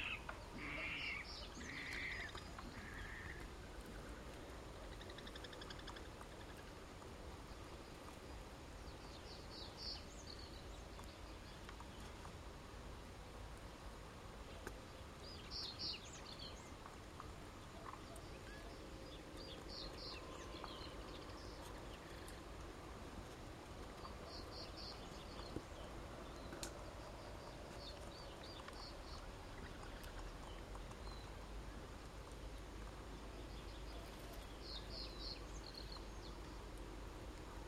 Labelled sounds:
Water Rail (Rallus aquaticus)
- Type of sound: alarm call
- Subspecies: aquaticus
- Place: Toky, Pidvolochys'kyi district, Ternopil's'ka oblast, Ukraine
- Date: 2014-03-20